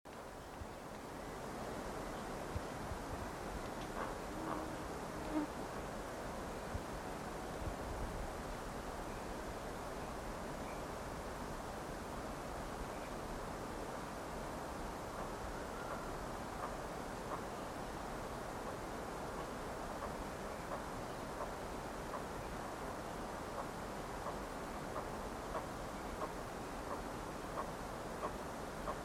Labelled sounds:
White-throated Toucanet (Aulacorhynchus albivitta)
- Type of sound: song
- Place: Quebrada San José, Colombia
- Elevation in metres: 2600
- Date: 1994-07-17